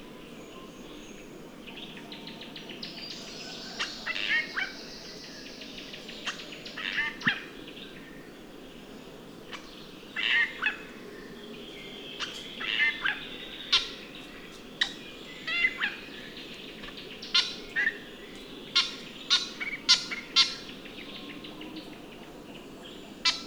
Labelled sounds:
Crested Drongo (Dicrurus forficatus)
- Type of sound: song